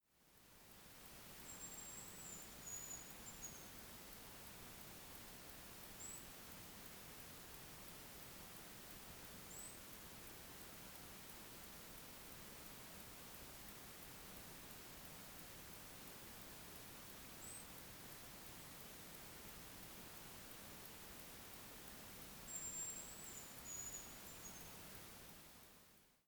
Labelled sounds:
Hazel Grouse (Tetrastes bonasia)
- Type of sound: call, song
- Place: Gmina Dubeninki (near Czarnowo Średnie), gołdapski, Warmińsko-Mazurskie, Poland
- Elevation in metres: 190
- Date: 2020-12-25 07:30
- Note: Spruce forest. Autonomous recorder (AudioMoth)